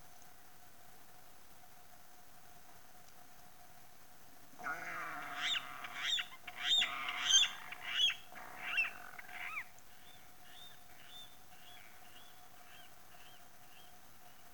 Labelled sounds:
Water Rail (Rallus aquaticus)
- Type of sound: call
- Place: Coddstown, Wexford, County Wexford, Ireland
- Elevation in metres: 0
- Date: 2024-03-23 04:30